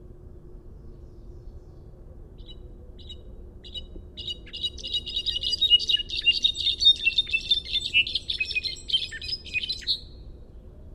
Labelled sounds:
Brown-backed Solitaire (Myadestes occidentalis)
- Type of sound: song
- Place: Mex DF entrance Desierto de los Leones, Mexico
- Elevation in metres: 2900
- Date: 2016-02-21 08:30